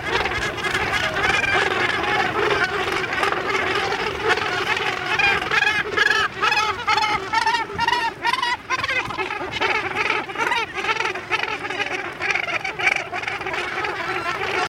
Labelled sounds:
Cape Gannet (Morus capensis)